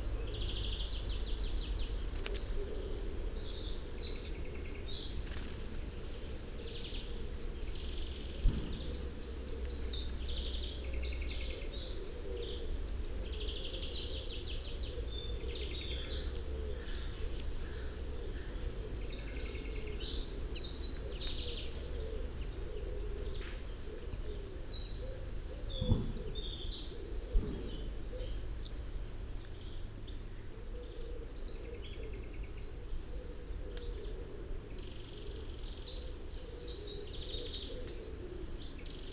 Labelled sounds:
Spotted Flycatcher (Muscicapa striata)
- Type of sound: call